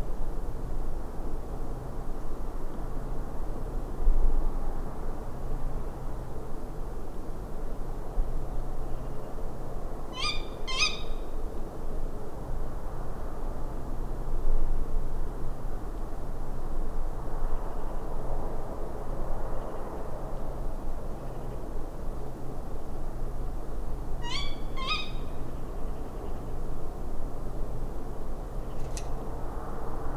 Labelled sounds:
Tawny Owl (Strix aluco)
- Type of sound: call